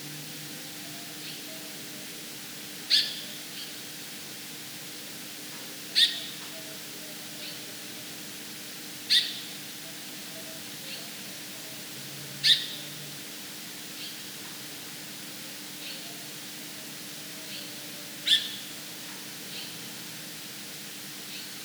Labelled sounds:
Austral Thrush (Turdus falcklandii)